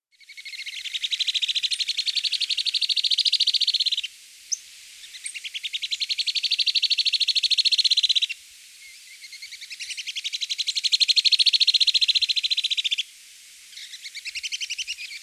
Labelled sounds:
Canyon Canastero (Asthenes pudibunda)
- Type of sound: song
- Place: Chiguata area, Peru
- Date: 2009-08-06 08:30
- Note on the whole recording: ID certainty 100%. (Archiv. tape 548 side A track 148 seq. A)